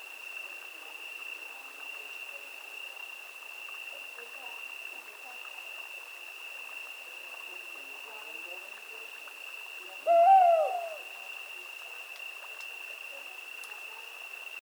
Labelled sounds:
Tawny Owl (Strix aluco)
- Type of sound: call